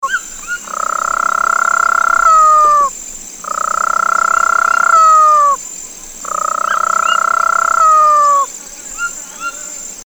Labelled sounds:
Ash-throated Crake (Mustelirallus albicollis)
- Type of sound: call
- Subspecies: albicollis
- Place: Porto Velho, Rondônia, Brazil
- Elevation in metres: 120
- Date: 2015-11-02 09:00